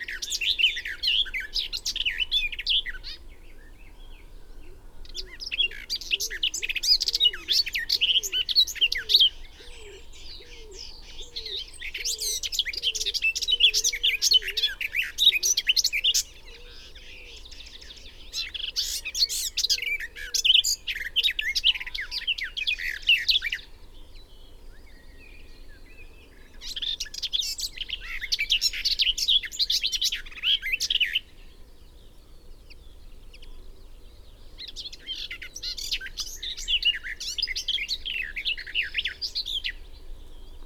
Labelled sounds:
Garden Warbler (Sylvia borin)
- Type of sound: song